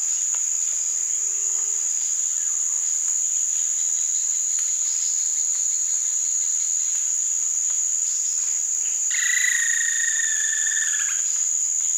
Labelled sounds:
Zimmer's Woodcreeper (Dendroplex kienerii)
- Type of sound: song